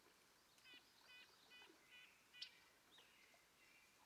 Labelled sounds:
Red-breasted Nuthatch (Sitta canadensis)
- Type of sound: song
- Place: John Prince Research Forest, Canada
- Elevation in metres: 750
- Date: 2022-05-17 06:00